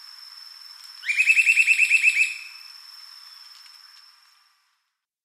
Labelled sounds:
Grey-hooded Attila (Attila rufus)
- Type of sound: call
- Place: Reserva Ecológica de Guapi Açu (REGUA), RJ, Brazil
- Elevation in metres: 30
- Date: 2015-09-06 12:30
- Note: same bird as XC278058